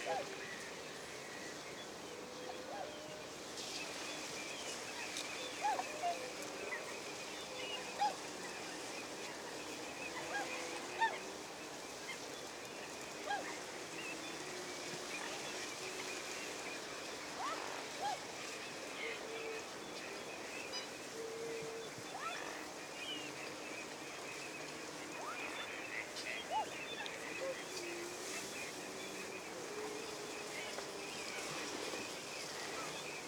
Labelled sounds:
Tundra Swan (Cygnus columbianus)
- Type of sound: call